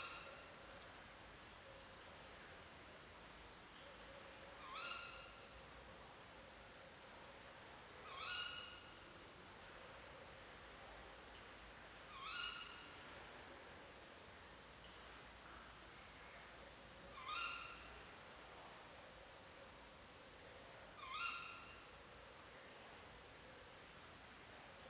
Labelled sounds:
Tawny Owl (Strix aluco)